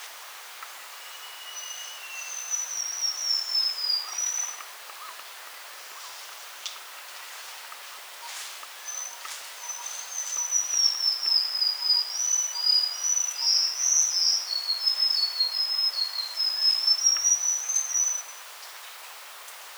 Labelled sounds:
White-gorgeted Flycatcher (Anthipes monileger)
- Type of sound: song
- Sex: male
- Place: Pong Nam Ron, Fang District, Chiang Mai, Thailand
- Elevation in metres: 1600
- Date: 2014-02-26 08:00